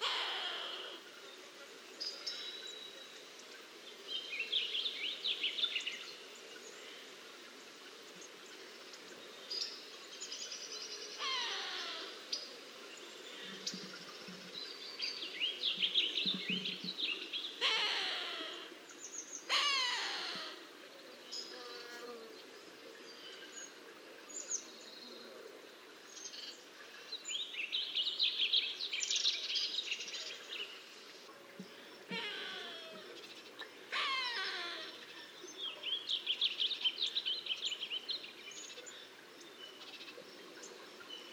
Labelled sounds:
Cooper's Hawk (Accipiter cooperii)
- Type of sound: call